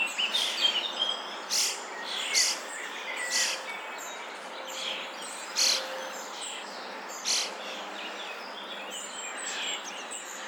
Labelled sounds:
Common Starling (Sturnus vulgaris)
- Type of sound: call
- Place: Bobingen / Schwettinger -in Bayern, Germany
- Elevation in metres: 516
- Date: 2020-06-24 06:00